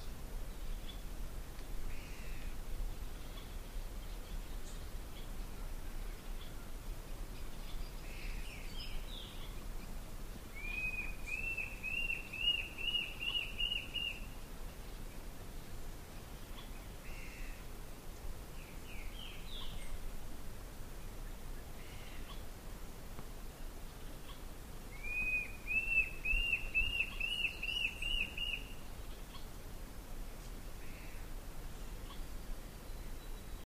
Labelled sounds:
Tufted Antshrike (Mackenziaena severa)
- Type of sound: song